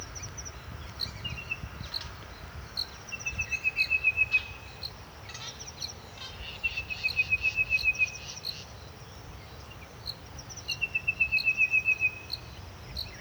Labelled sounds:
Orange-breasted Bushshrike (Chlorophoneus sulfureopectus)
- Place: Mount Moreland, KwaZulu-Natal, South Africa
- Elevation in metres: 50
- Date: 2023-04-02 09:00